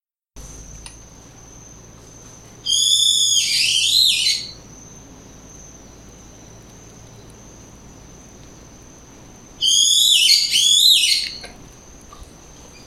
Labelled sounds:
Brown-eared Bulbul (Hypsipetes amaurotis)
- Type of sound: call
- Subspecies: botelensis
- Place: Lanyu, Taitung County, Taiwan
- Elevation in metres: 60
- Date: 2020-02-29 15:00